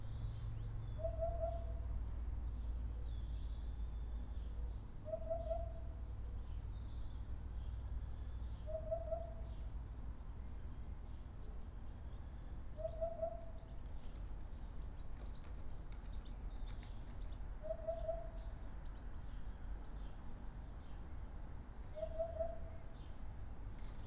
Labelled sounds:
Eurasian Hoopoe (Upupa epops)
- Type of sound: song
- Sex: male
- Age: adult
- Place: Almansil (near Faro), Loulé, Faro, Portugal
- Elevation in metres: 10
- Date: 2023-03-21 07:17